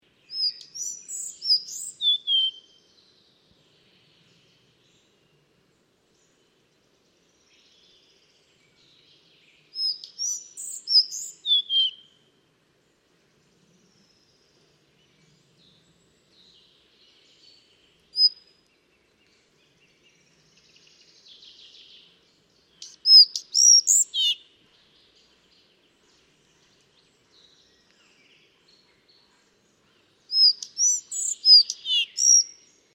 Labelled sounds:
Collared Flycatcher (Ficedula albicollis)
- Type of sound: song
- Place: Bialowieza, Poland
- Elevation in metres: 170
- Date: 2012-05-19 00:00